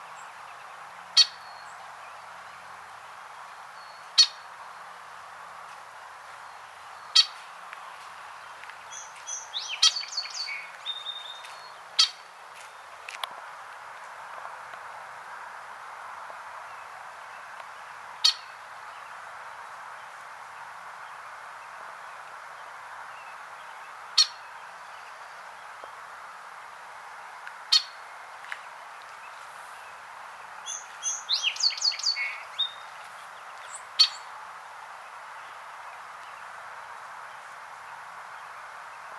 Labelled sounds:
Red-winged Blackbird (Agelaius phoeniceus)
- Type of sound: call